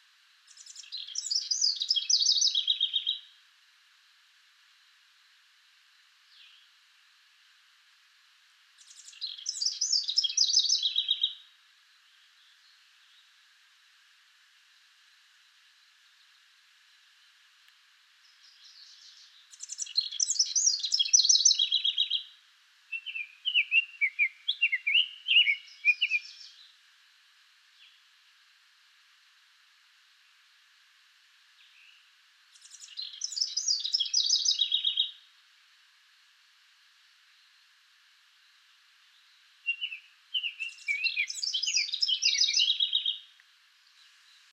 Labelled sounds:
Summer Tanager (Piranga rubra)
- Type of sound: song